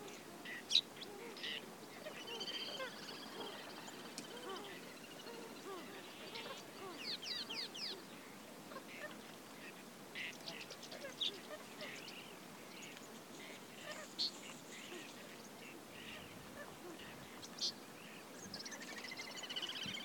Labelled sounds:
Little Grebe (Tachybaptus ruficollis)
- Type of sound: call